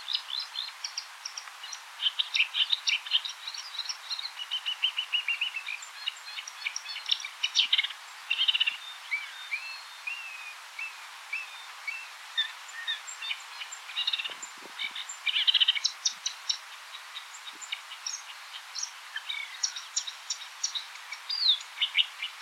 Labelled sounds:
Marsh Warbler (Acrocephalus palustris)
- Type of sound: song